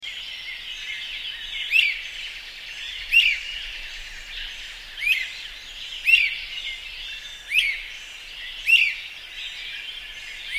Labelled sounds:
Great Crested Flycatcher (Myiarchus crinitus)
- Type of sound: dawn song
- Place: Abington (near Huntingdon Valley), Montgomery, Pennsylvania, United States
- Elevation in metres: 30
- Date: 2013-05-18 05:30